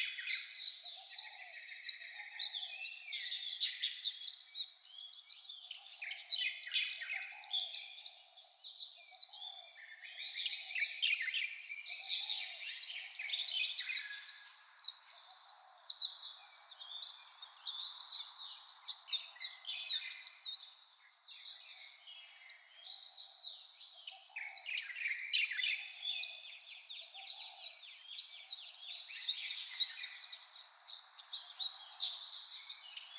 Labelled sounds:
Swinhoe's White-eye (Zosterops simplex)
- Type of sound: dawn song